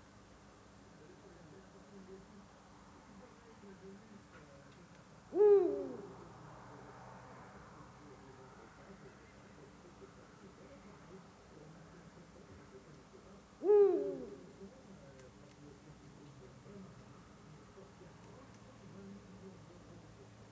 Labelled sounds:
Eurasian Eagle-Owl (Bubo bubo)
- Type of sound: song